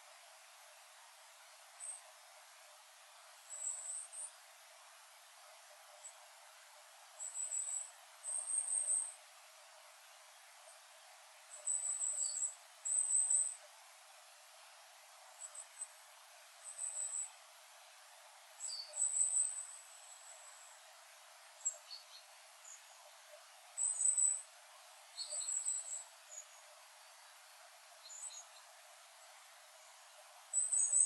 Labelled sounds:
Goldcrest (Regulus regulus)
- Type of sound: call